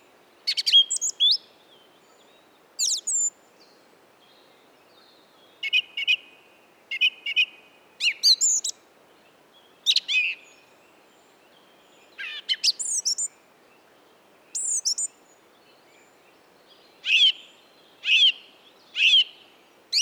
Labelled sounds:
Song Thrush (Turdus philomelos)
- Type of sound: song